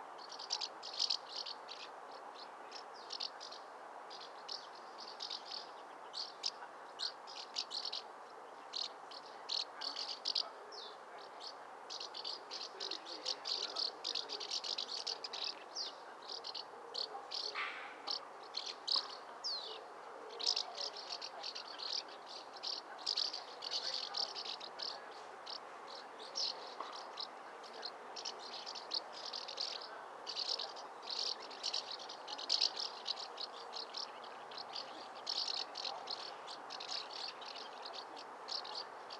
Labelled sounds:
Common House Martin (Delichon urbicum)
- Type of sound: flight call